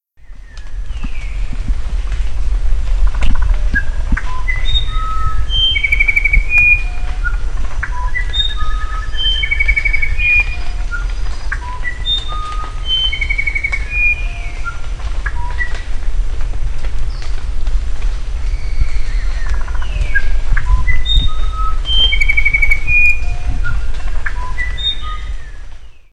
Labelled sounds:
Musician Wren (Cyphorhinus arada)
- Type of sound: song
- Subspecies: griseolateralis
- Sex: male
- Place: Cristalino Jungle Lodge, MT, Brazil
- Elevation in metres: 260